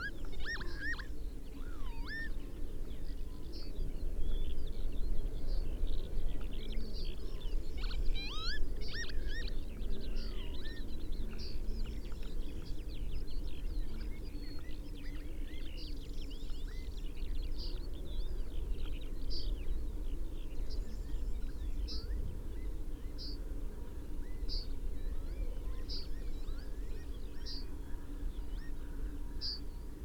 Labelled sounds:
Northern Lapwing (Vanellus vanellus)
- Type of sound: song
- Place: Ryedale District (near West Lutton), North Yorkshire, England, United Kingdom
- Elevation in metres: 120
- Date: 2018-04-16 05:15